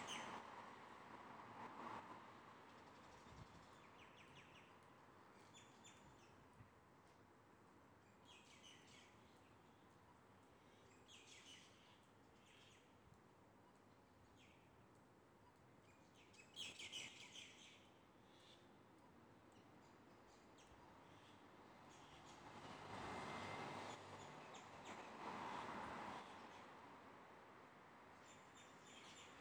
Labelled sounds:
Common Myna (Acridotheres tristis)
- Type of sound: song